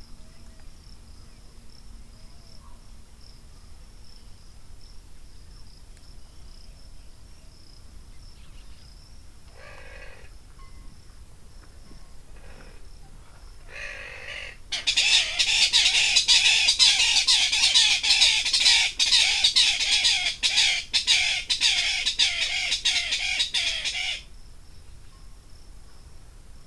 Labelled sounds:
Plain-flanked Rail (Rallus wetmorei)
- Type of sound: song